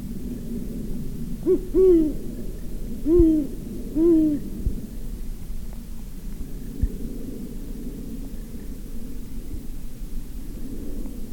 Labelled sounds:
Great Horned Owl (Bubo virginianus)
- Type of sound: song